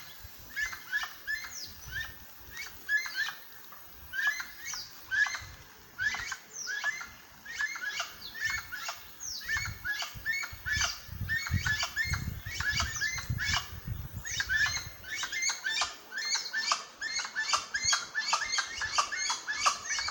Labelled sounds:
Grey-headed Chachalaca (Ortalis cinereiceps)
- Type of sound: alarm call